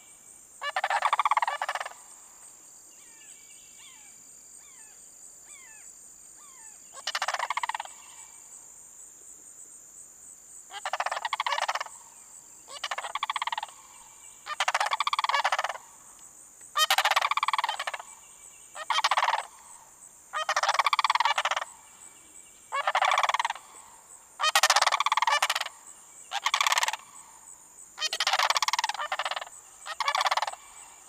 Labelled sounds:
Sandhill Crane (Antigone canadensis)